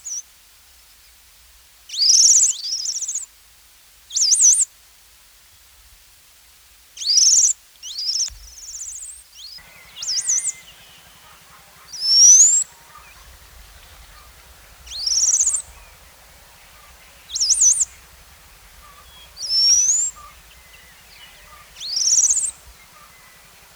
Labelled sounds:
Grey-winged Inca Finch (Incaspiza ortizi)
- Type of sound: song